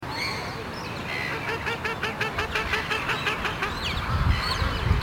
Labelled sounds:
Chestnut Teal (Anas castanea)
- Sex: female
- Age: adult
- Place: Coburg North, Moreland City, Victoria, Australia
- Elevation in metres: 60
- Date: 2021-06-06 14:45
- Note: A female calling once from the lake